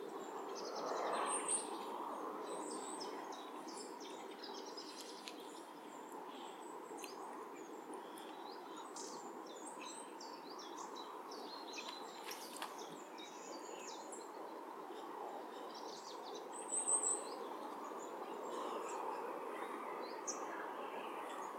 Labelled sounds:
Goldcrest (Regulus regulus)
- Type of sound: call
- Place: Bobingen / Schwettinger -in Bayern, Germany
- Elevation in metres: 516
- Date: 2018-10-02